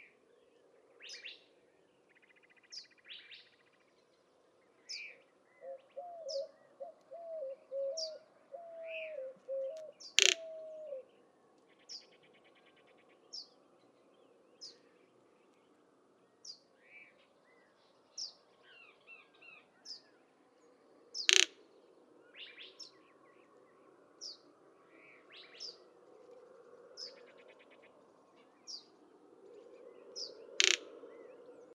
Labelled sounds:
Greater Roadrunner (Geococcyx californianus)
- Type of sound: bill rattle